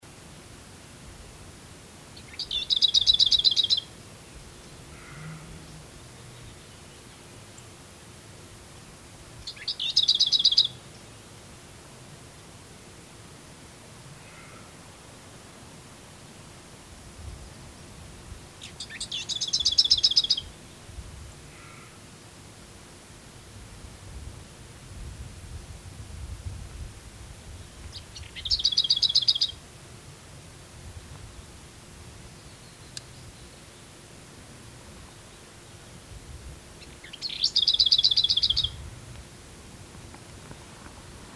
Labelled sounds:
Lesser Whitethroat (Curruca curruca)
- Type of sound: song
- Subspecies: curruca
- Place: Hallands Väderö, Sweden
- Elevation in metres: 10
- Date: 2011-05-02